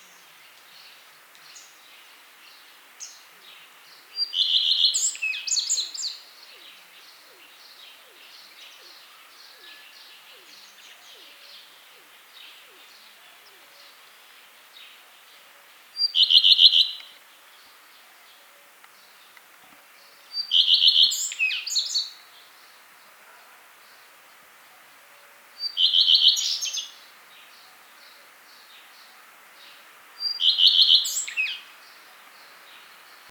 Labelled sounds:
Common Redstart (Phoenicurus phoenicurus)
- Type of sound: song